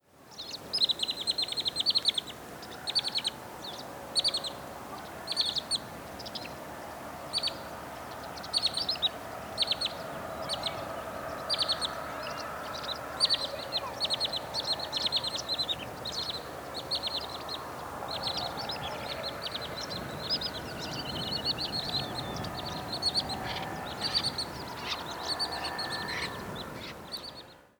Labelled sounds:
Wood Sandpiper (Tringa glareola)
- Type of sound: call
- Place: Jemna, Kebili South, Kébili, Tunisia
- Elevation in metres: 40
- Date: 2016-02-13 17:15